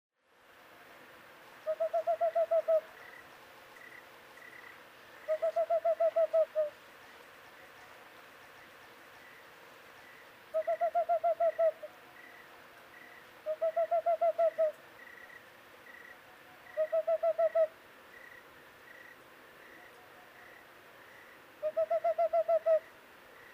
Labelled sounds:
Whiskered Screech Owl (Megascops trichopsis)
- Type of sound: song
- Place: Madera Canyon, Santa Cruz Co., Arizona, United States
- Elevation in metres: 1500
- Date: 2015-05-05 08:52
- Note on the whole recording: at 5:05 the near Whiskered Screech-Owl seemed to be responding to distant Whiskered Screech-Owl calling in background, shortly afterwards the near Whiskered Screech-Owl flew to distant Whiskered Screech-Owl and at least one continued to vocalize